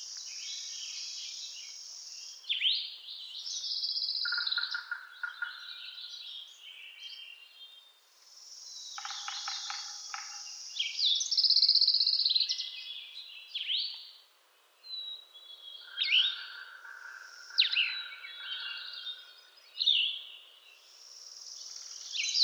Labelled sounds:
Cassin's Vireo (Vireo cassinii)